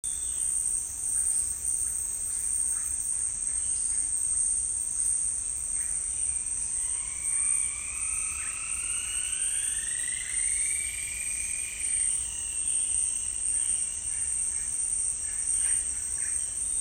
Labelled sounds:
Cinnamon-rumped Foliage-gleaner (Philydor pyrrhodes)
- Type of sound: song
- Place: Centro de Investigación y Conservación de Río Los Amigos (CICRA), Peru
- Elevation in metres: 260
- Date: 2018-08-07 15:00